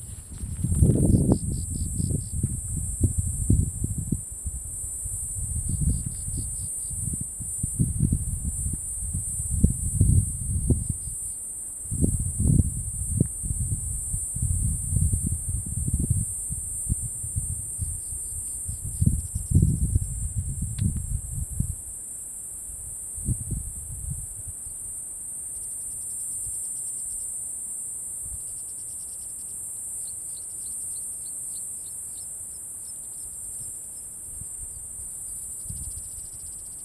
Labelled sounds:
Karoo Prinia (Prinia maculosa)
- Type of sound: call
- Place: Cape of Good Hope NP, Western Cape, South Africa
- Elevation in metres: 120
- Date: 2023-02-06 11:30
- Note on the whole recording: Small passerende. Seen in short glimpses on Rocky slope